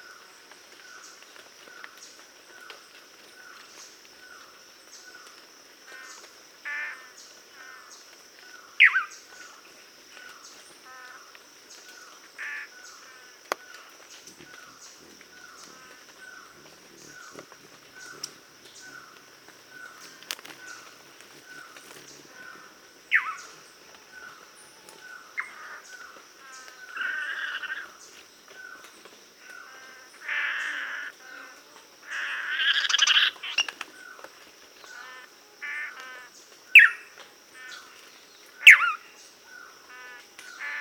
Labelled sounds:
Blue Manakin (Chiroxiphia caudata)